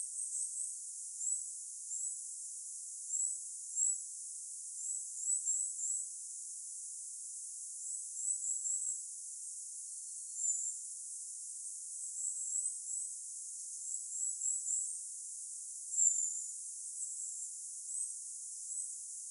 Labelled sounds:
Long-tailed Tit (Aegithalos caudatus)